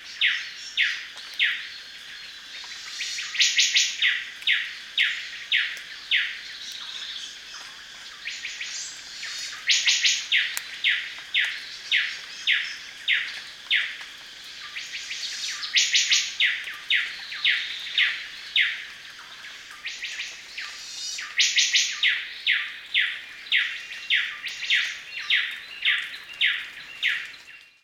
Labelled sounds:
Regent Whistler (Pachycephala schlegelii)
- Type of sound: song